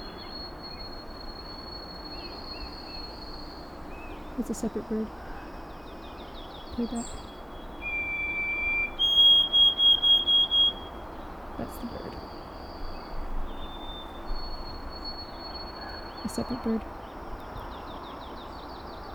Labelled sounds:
White-throated Sparrow (Zonotrichia albicollis)
- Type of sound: song